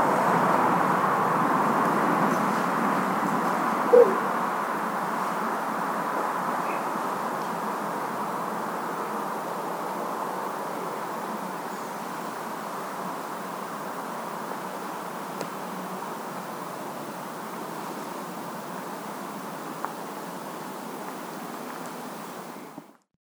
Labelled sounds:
Russet-crowned Motmot (Momotus mexicanus)
- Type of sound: song